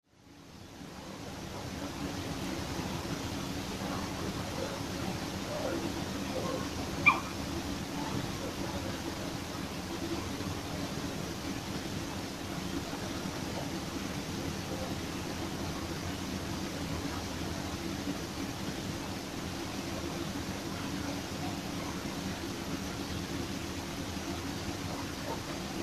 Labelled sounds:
Little Owl (Athene noctua)
- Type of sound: call
- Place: Strelcha, Strelcha, Pazardzik, Bulgaria
- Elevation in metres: 480
- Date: 2016-02-02 22:30